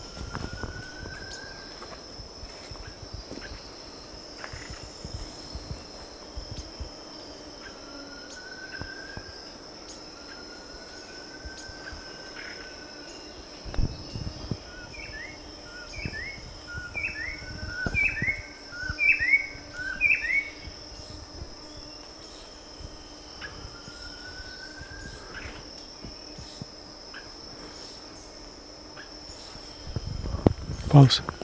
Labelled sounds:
Stripe-breasted Wren (Cantorchilus thoracicus)
- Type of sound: call